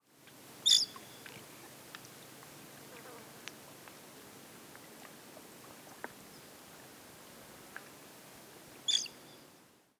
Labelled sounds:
Lesser Crested Tern (Thalasseus bengalensis)
- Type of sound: flight call
- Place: Tiab, Hormozgan Province, Iran
- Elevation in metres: 0
- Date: 2019-12-04 12:15